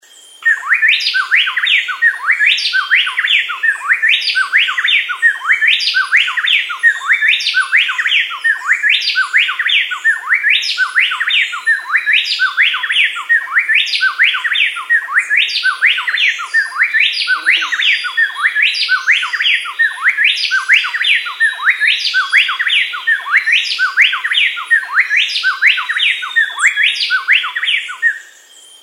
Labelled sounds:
Plain-tailed Wren (Pheugopedius euophrys)
- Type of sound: song
- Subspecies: euophrys
- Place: Tandayapa Valley, Pichincha, Ecuador
- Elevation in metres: 2300
- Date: 2001-01-14 07:00